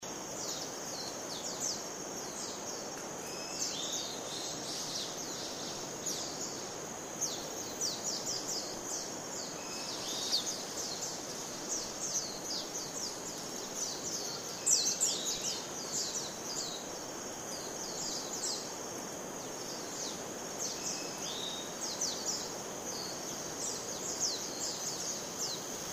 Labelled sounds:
Lowland White-eye (Zosterops meyeni)
- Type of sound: call
- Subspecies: batanis
- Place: Lanyu Township, Taitung County, Taiwan
- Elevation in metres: 60
- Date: 2015-04-14 13:30
- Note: Foraging call of a group of 3-4 birds